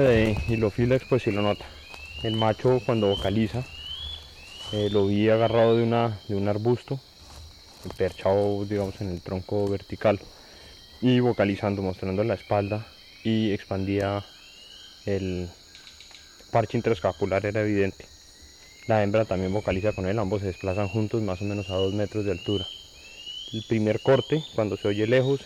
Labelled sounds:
Common Scale-backed Antbird (Willisornis poecilinotus)